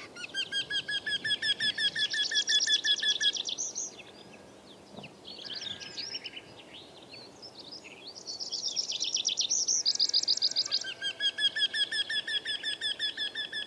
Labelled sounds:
Eurasian Wryneck (Jynx torquilla)
- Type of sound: song